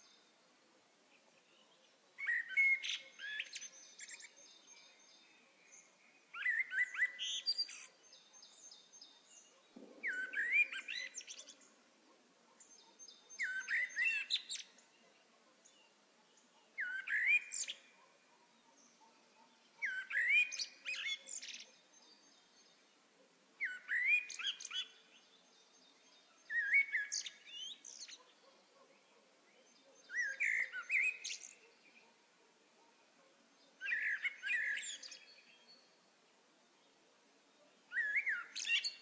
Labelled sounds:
Common Blackbird (Turdus merula)
- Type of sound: song